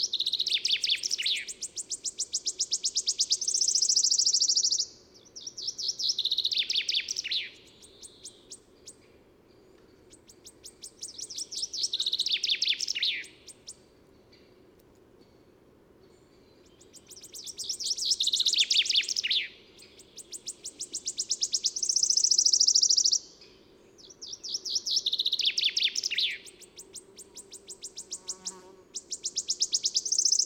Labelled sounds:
Wood Warbler (Phylloscopus sibilatrix)
- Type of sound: song